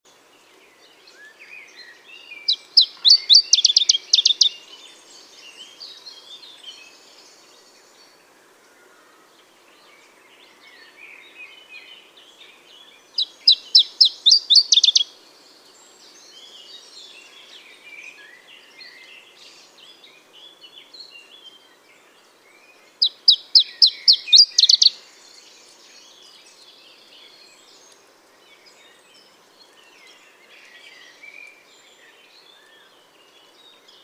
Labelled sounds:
Iberian Chiffchaff (Phylloscopus ibericus)
- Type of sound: Song
- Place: Den Helder, NH, Netherlands
- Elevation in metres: 0
- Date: 2010-05-13 16:00
- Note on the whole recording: Normal song of vagrant, same bird as XC70430